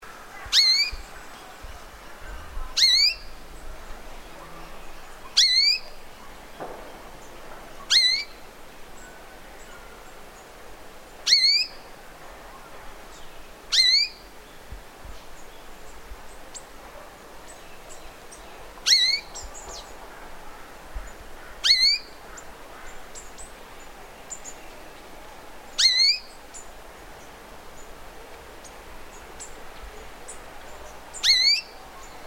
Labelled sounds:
Pink-browed Rosefinch (Carpodacus rodochroa)
- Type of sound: call
- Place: Sarahan, Shimla, Himachal Pradesh, India
- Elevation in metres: 2200
- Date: 2016-11-01 18:00